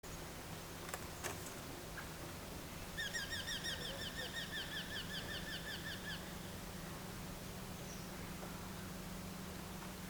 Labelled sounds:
Eurasian Hobby (Falco subbuteo)
- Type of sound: flight call
- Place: Kilemarskiy Rayon, Mari El Republic, Russian Federation
- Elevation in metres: 60
- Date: 2019-09-07 05:00